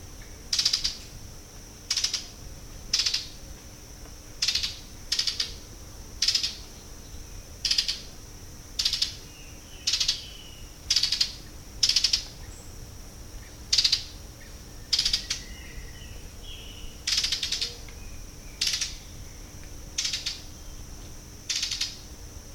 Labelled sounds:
White-breasted Wood Wren (Henicorhina leucosticta)
- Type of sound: call